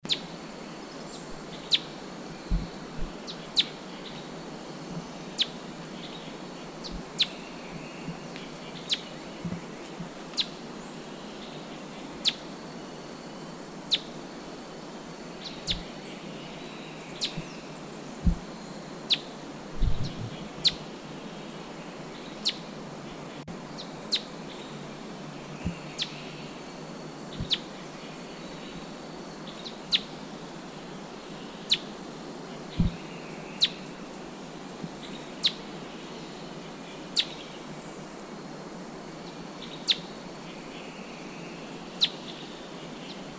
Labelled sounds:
Ruby-crowned Tanager (Tachyphonus coronatus)
- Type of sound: call
- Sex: female
- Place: Parque Anhanguera, São Paulo - SP, Brazil
- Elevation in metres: 800
- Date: 2010-10-18 10:00